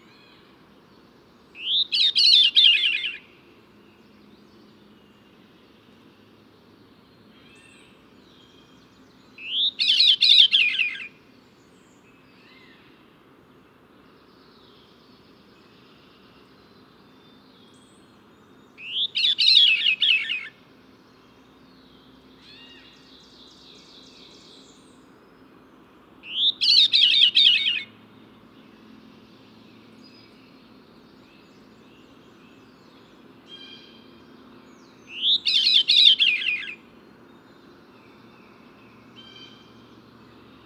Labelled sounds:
Veery (Catharus fuscescens)
- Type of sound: song